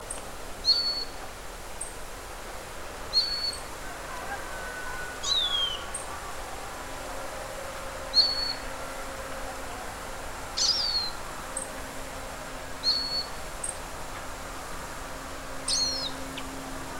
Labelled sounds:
Black-headed Siskin (Spinus notatus)
- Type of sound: call
- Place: Durango Highway, Sinaloa, Mexico
- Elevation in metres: 1200
- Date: 2002-04-03 14:00
- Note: ID certainty 80%. (Archiv. tape 146 side A track 11 seq. A)